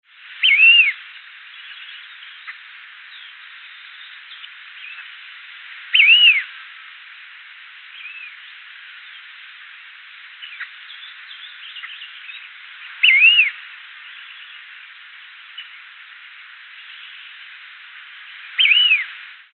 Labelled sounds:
Small-billed Elaenia (Elaenia parvirostris)
- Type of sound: song
- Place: Otamendi, Campana, Buenos Aires, Argentina
- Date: 2001-11-22